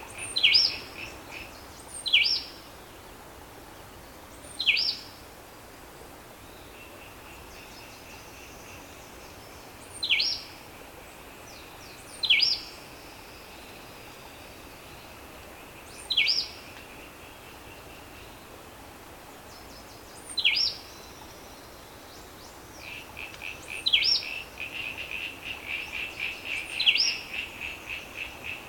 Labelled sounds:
Grey-breasted Wood Wren (Henicorhina leucophrys)